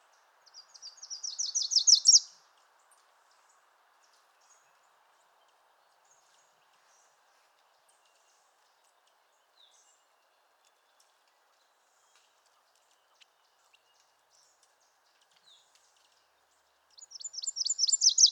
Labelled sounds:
Slate-throated Whitestart (Myioborus miniatus)
- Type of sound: song
- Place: San Mateo Río Hondo, San Mateo Río Hondo, Oaxaca, Mexico
- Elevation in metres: 2500
- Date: 2021-02-11 09:00
- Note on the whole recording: Wildtronic Mono Amplified Tascam DR05